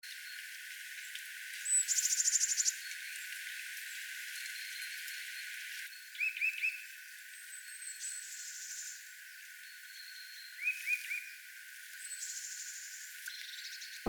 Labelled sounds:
Eurasian Blue Tit (Cyanistes caeruleus)
- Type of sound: call
- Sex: male
- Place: Cheboksary, gorod Cheboksary, Республика Чувашская - Чувашия, Russian Federation
- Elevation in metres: 190
- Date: 2014-03-22 11:30